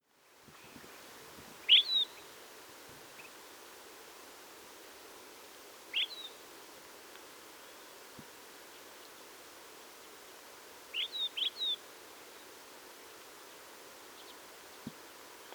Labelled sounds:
Pine Grosbeak (Pinicola enucleator)
- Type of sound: flight call
- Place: Sandvika, Lierne, Trøndelag, Norway
- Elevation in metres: 480
- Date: 2021-10-21 09:50